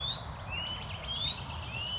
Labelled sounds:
Painted Honeyeater (Grantiella picta)
- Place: Campbell Park, Majura, Australian Capital Territory, Australia
- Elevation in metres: 600
- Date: 2020-10-11 10:22